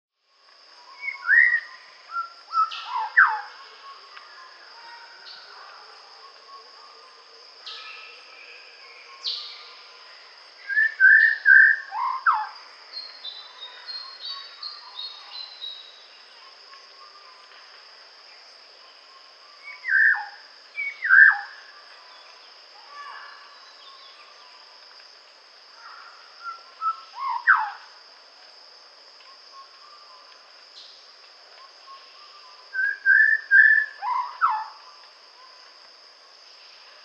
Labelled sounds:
Andaman Shama (Copsychus albiventris)
- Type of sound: song
- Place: Road to Chidya Tapu, South Andaman County, Andaman and Nicobar Islands, India
- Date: 2017-04-24 17:00